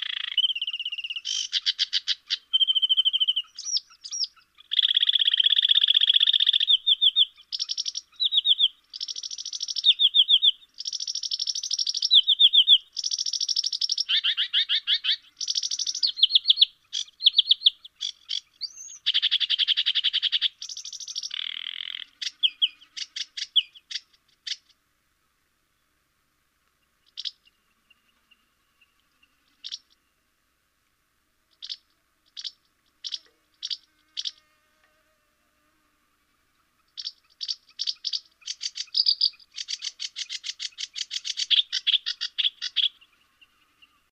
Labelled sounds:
Sedge Warbler (Acrocephalus schoenobaenus)
- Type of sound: song